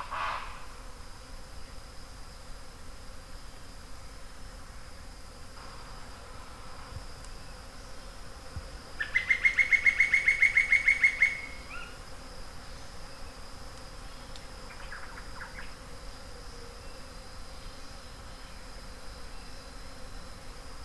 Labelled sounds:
White-eyed Attila (Attila bolivianus)